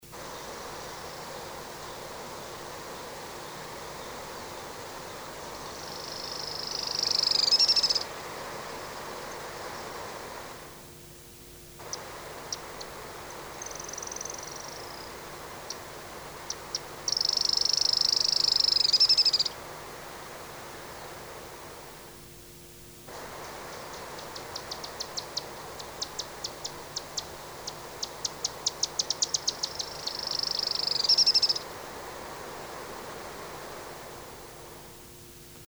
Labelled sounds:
Tawny Tit-Spinetail (Sylviorthorhynchus yanacensis)
- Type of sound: song
- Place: Cusco: Abra Malaga (Polylepis woodland), Peru
- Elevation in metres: 4300
- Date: 1983-07-17